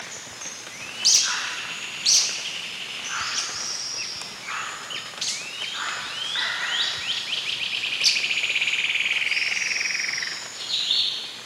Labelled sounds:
Cinereous Antshrike (Thamnomanes caesius)
- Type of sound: call, song
- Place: km 88 area, Bolivar, Venezuela
- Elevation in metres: 100
- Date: 2002-07-25 07:00
- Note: ID certainty 100%. (Archiv. tape 152 side B track 7 seq. D)